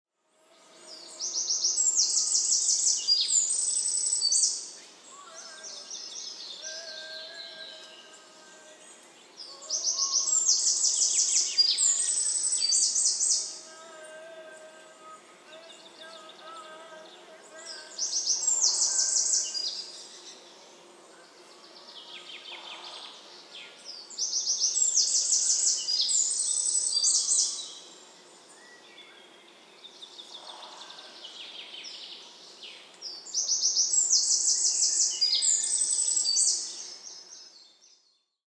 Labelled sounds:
Eurasian Wren (Troglodytes troglodytes)
- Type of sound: song
- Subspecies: hyrcanus
- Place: Naharkhoran, Gorgan, Golestan Province, Iran
- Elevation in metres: 750
- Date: 2022-04-26 12:20